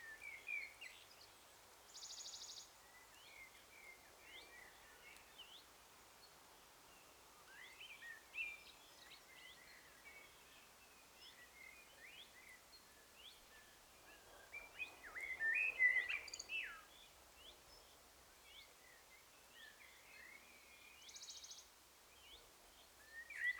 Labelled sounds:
Common Blackbird (Turdus merula)
- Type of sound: song